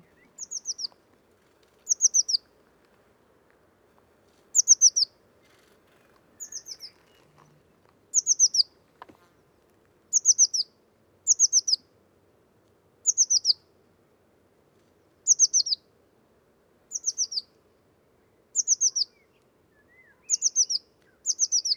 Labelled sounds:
Eurasian Blue Tit (Cyanistes caeruleus)
- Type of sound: song, subsong
- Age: adult
- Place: Cambazli, Silifke, Mersin, Turkey
- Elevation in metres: 950
- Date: 2023-05-05 10:00